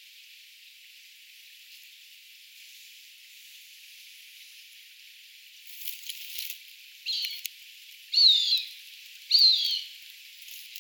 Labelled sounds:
Cooper's Hawk (Accipiter cooperii)
- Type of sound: call